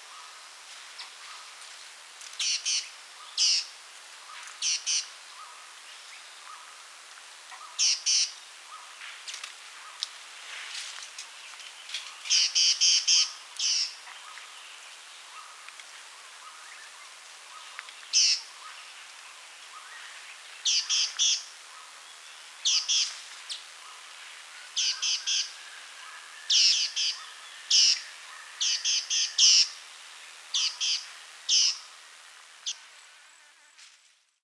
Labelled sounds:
Rufescent Prinia (Prinia rufescens)